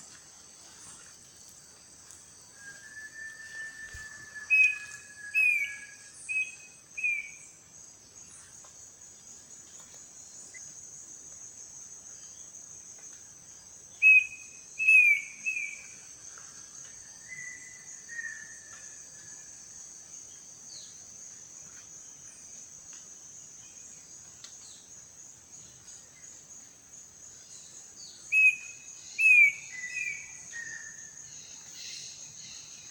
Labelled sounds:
Chestnut-backed Antbird (Poliocrania exsul)
- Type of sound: song